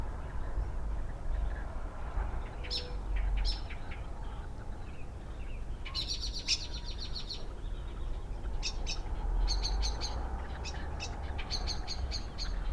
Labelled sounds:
Common Blackbird (Turdus merula)
- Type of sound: alarm call, call
- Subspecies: merula
- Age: adult
- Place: Ryedale District, (near Helperthorpe), North Yorkshire, England, United Kingdom
- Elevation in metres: 80
- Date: 2020-03-03 05:56
- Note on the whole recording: Blackbird call ... Zoom H5 with XLR mics in a SASS ... not filtered ... background noise ... taken from extended recording